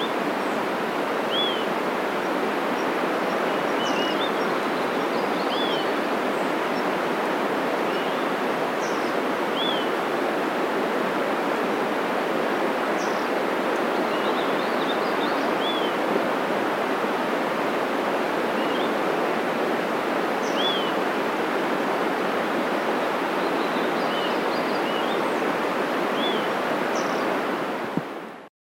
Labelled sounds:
Smoke-colored Pewee (Contopus fumigatus)
- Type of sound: song